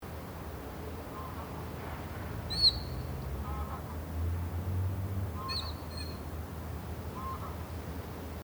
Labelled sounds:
Eurasian Coot (Fulica atra)
- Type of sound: call, flight call, nocturnal flight call
- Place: Driel, Ausemsstraat (near Driel), Overbetuwe, Gelderland, Netherlands
- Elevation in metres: 10
- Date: 2020-05-05 22:55